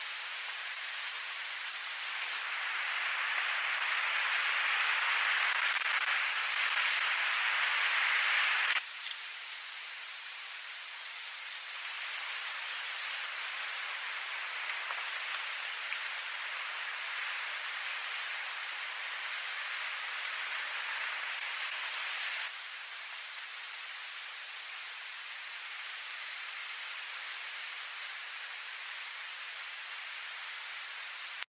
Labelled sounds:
Slaty Finch (Haplospiza rustica)
- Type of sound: song